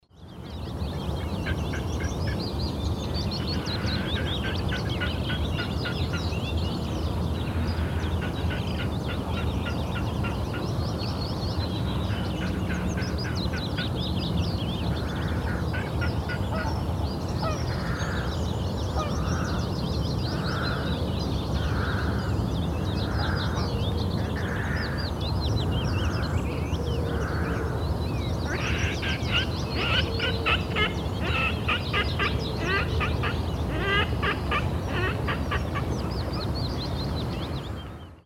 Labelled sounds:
Red-necked Grebe (Podiceps grisegena)
- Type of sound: call
- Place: Porsemosen, Denmark
- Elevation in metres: 10
- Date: 2009-04-29 06:05
- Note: Same birds as previous recording